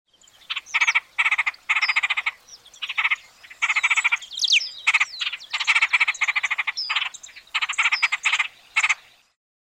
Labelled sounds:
Brown-and-yellow Marshbird (Pseudoleistes virescens)
- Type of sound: call
- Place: Argentina Estancia Las Vinchucas, Altona, Tapalque, Buenos Aires, Argentina
- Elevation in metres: 50
- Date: 2004-01-02